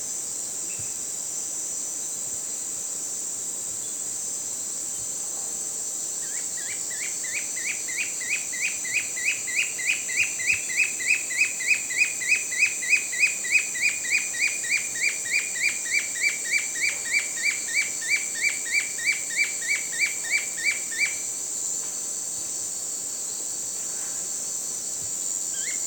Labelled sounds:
Spotted Puffbird (Bucco tamatia)
- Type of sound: song